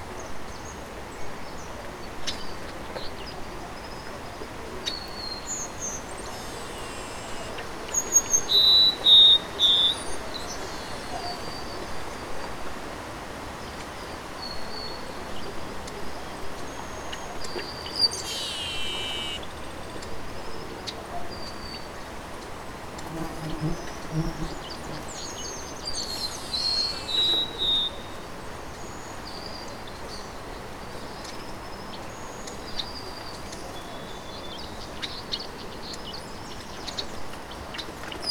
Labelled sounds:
Chestnut-capped Blackbird (Chrysomus ruficapillus)